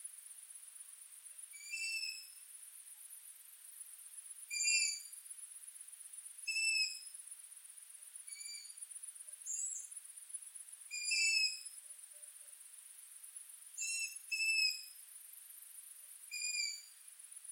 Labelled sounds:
Long-eared Owl (Asio otus)
- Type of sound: begging call